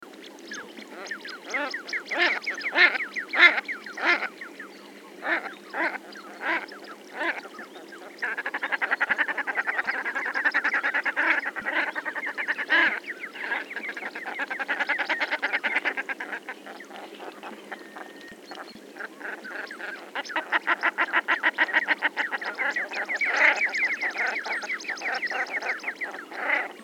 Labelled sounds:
Common Shelduck (Tadorna tadorna)
- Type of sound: call
- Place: Hillion, Côtes-d'Armor, Bretagne, France
- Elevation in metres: 0
- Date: 2016-04-18 20:00
- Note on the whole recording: About 8 birds. Collective display sequence